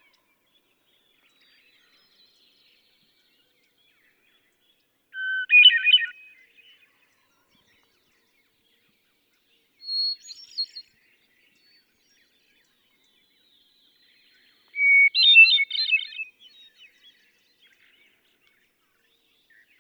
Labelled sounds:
Hermit Thrush (Catharus guttatus)
- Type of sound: song